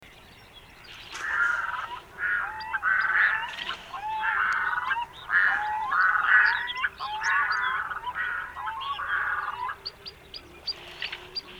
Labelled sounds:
Red-throated Loon (Gavia stellata)
- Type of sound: song
- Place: Ikroavik Lake, Barrow, North Slope Borough, Alaska, United States
- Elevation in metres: 10
- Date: 2013-06-14 01:15
- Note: natural vocalizations; duet song from an unseen pair of birds on a distant lake